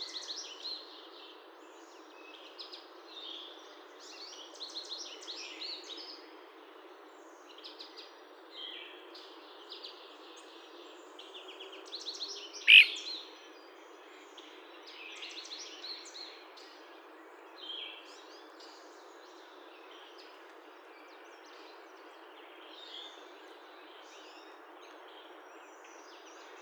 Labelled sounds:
Great Crested Flycatcher (Myiarchus crinitus)